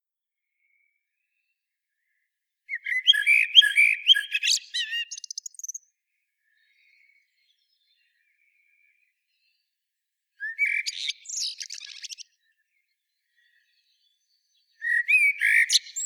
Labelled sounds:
Common Blackbird (Turdus merula)
- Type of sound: song
- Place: Essen-Werden, Ruhrgebiet, Nordrhein-Westfalen, Germany
- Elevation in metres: 90
- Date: 2017-04-09 05:40